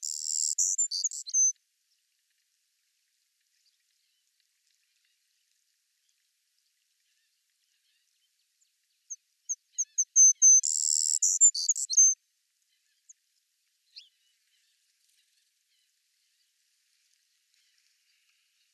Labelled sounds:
Savannah Sparrow (Passerculus sandwichensis)
- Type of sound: song